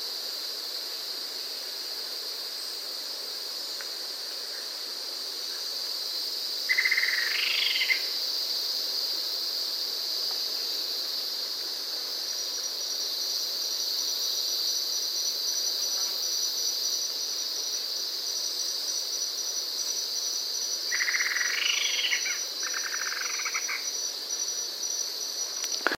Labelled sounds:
Rusty-winged Antwren (Herpsilochmus frater)
- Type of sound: song